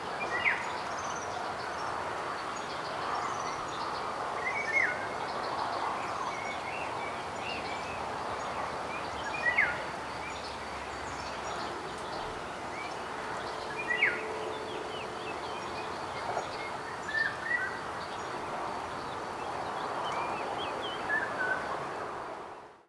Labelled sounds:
Eurasian Golden Oriole (Oriolus oriolus)